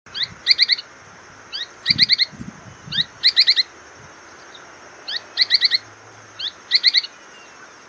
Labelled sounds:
Spix's Spinetail (Synallaxis spixi)
- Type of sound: song
- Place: Curitiba, Paraná State, Brazil
- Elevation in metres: 900
- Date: 2017-11-07 13:17